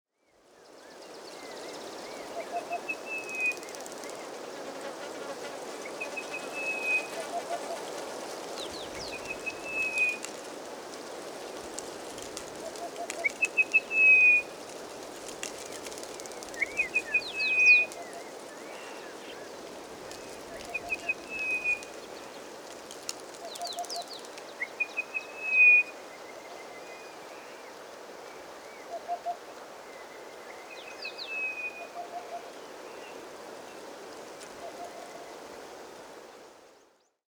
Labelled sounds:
Orange-breasted Bushshrike (Chlorophoneus sulfureopectus)
- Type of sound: song
- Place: Manyeleti Game Reserve, South Africa
- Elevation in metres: 360
- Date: 2023-08-31 08:30